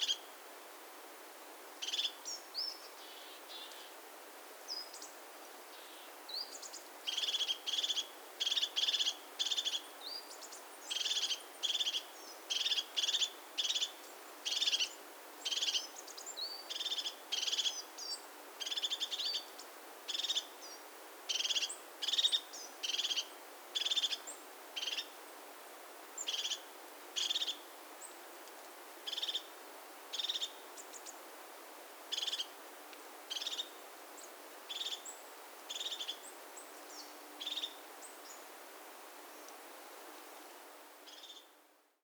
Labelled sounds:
European Crested Tit (Lophophanes cristatus)